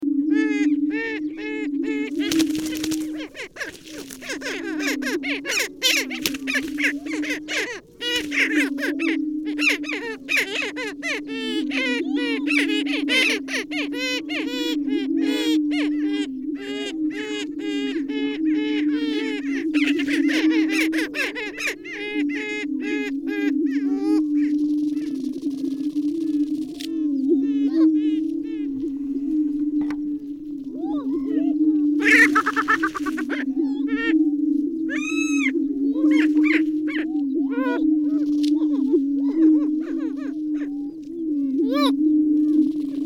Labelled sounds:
Greater Prairie Chicken (Tympanuchus cupido)
- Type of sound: lekking
- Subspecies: pinnatus
- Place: Wray, Yuma Co., Colorado, United States
- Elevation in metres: 1050
- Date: 2011-05-01 05:20
- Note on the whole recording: Lekking sounds from multiple birds; also various vocal sounds from a pair of agressively interacting birds at close range